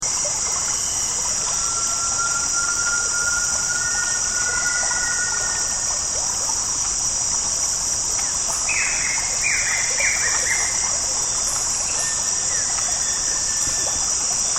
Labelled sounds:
Great Tinamou (Tinamus major)
- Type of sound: song
- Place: Sachavacayoc Lodge, Tambopata, Peru
- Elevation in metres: 270
- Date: 2003-10-03 18:00